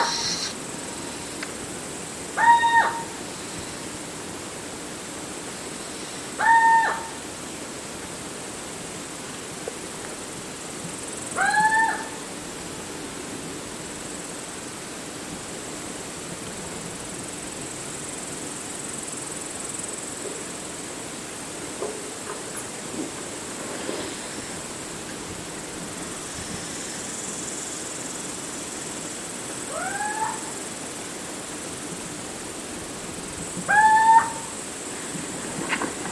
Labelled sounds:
Little Owl (Athene noctua)